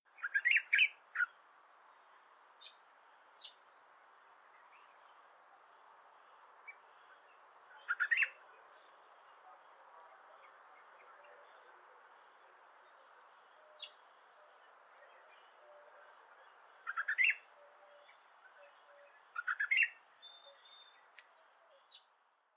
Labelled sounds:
Little Greenbul (Eurillas virens)
- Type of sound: call
- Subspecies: erythroptera
- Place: Valley NE of Coyah, Guinea
- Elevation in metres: 110
- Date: 2016-09-04 08:00